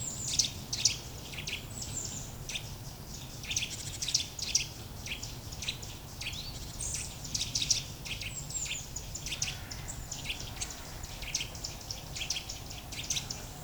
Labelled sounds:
Eurasian Nuthatch (Sitta europaea)
- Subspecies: caesia
- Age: adult
- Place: Meissen (near Radeburg), Saxony, Germany
- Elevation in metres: 170
- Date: 2022-01-16 09:24